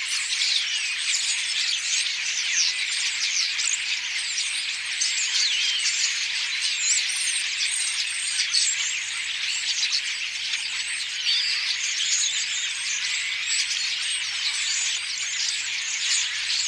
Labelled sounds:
Common Starling (Sturnus vulgaris)
- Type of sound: song